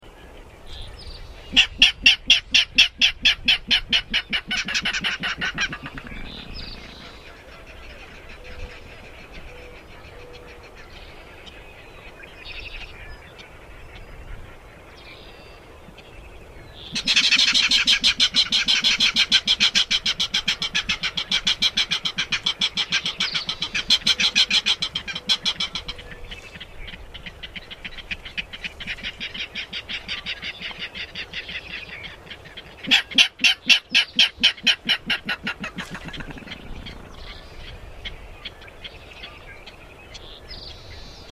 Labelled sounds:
Mangrove Rail (Rallus longirostris)
- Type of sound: call
- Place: Dividing Creek, NJ, United States
- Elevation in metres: 0
- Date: 2009-04-23